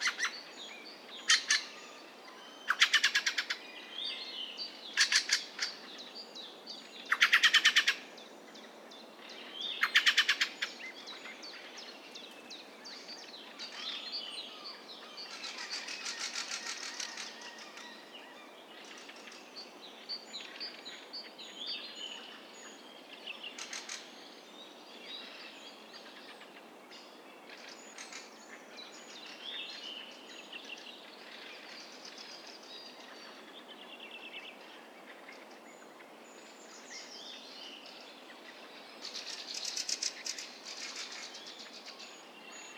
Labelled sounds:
Fieldfare (Turdus pilaris)